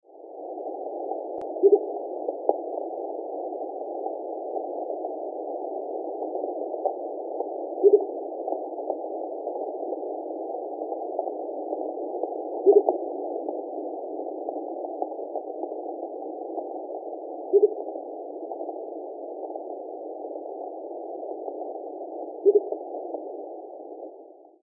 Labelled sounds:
Andean Motmot (Momotus aequatorialis)
- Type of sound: song
- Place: SFF Otun-Quimbaya, Risaralda, Colombia
- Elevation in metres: 1980
- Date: 2014-02-11 10:00